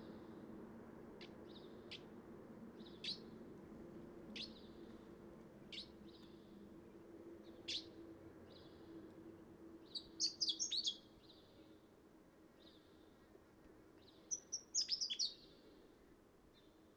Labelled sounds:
Plain Leaf Warbler (Phylloscopus neglectus)